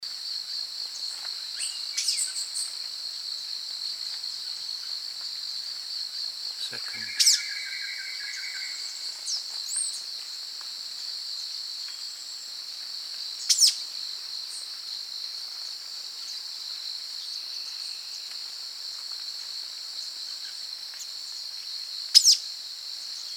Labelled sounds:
McGregor's Cuckooshrike (Malindangia mcgregori)
- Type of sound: call
- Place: New Bataan, Compostela Valley, Davao Region, Philippines
- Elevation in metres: 1200
- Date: 2020-02-15 07:50